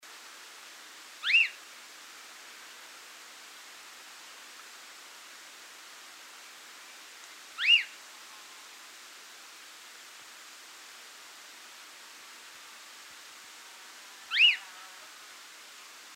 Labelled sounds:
Lesser Elaenia (Elaenia chiriquensis)
- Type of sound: call
- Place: Parque Estadual dos Pireneus, Pirenópolis, Goiás, Brazil
- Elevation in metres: 1300
- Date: 2006-08-27 14:00
- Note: DCB 546-6